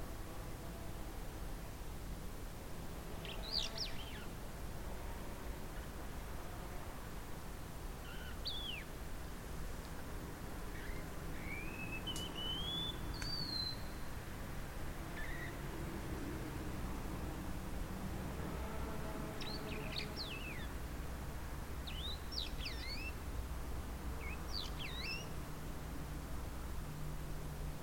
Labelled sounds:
Wallcreeper (Tichodroma muraria)
- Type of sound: song